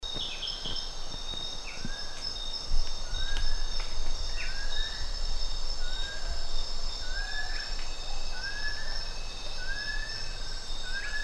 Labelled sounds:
Rufous-collared Kingfisher (Actenoides concretus)
- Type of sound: song
- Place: Ulu Mudah, Kedah (nr Earth Lodge), Malaysia
- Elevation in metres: 120
- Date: 2011-11-13